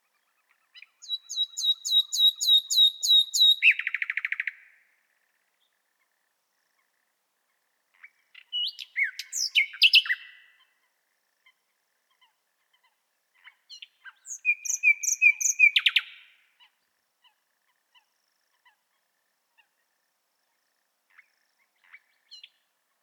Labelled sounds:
Common Nightingale (Luscinia megarhynchos)
- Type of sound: song